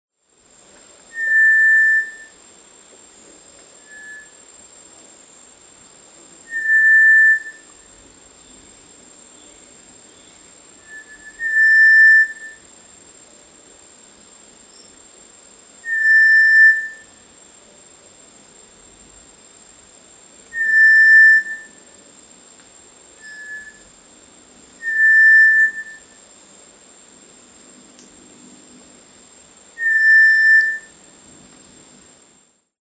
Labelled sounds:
Cinereous Tinamou (Crypturellus cinereus)
- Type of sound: song
- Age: adult
- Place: Meerzorg, Meerzorg, Commewijne, Suriname
- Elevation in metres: 10
- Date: 2020-10-31 09:00